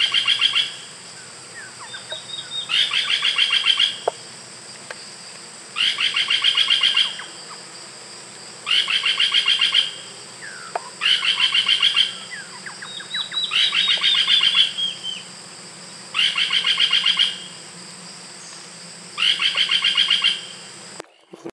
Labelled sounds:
Para Foliage-gleaner (Automolus paraensis)